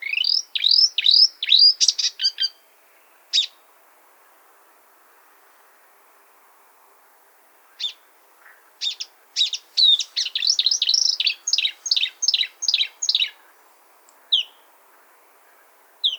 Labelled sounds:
Marsh Warbler (Acrocephalus palustris)